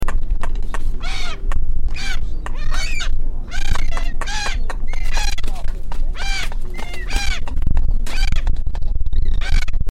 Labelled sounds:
Swallow-tailed Gull (Creagrus furcatus)
- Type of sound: call
- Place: Genovesa, Galapagos, Ecuador
- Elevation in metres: 0
- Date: 2008-02-12 16:00
- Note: The clicking sound in background is a juv Red-footed Booby on nest